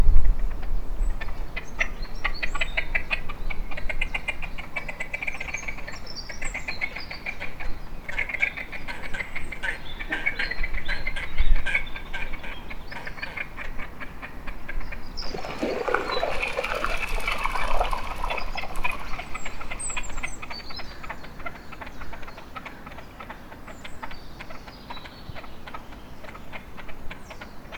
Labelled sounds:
Great Crested Grebe (Podiceps cristatus)
- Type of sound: call
- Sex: female, male
- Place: Berlin, Berlin, Germany
- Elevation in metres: 30
- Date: 2017-04-08 06:30